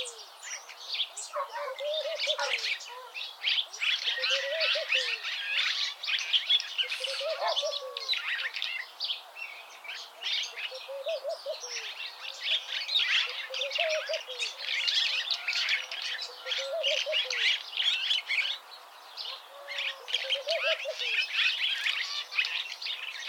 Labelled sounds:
Red-rumped Swallow (Cecropis daurica)